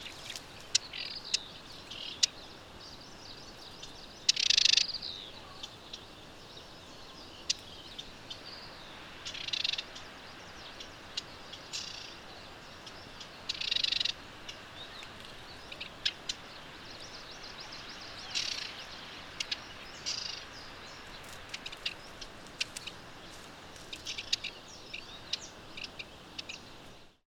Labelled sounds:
Lesser Whitethroat (Curruca curruca)